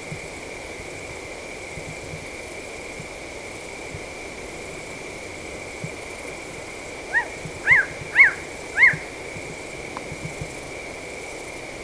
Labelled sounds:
Northern Pygmy Owl (Glaucidium californicum)
- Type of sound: call